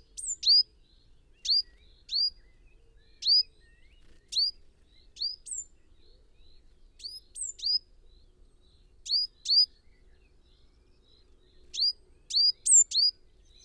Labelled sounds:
Coal Tit (Periparus ater)
- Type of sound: call